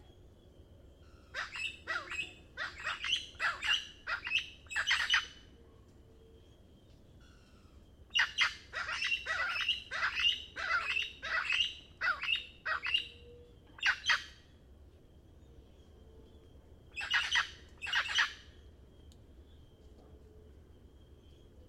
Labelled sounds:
Red-lored Amazon (Amazona autumnalis)
- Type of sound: song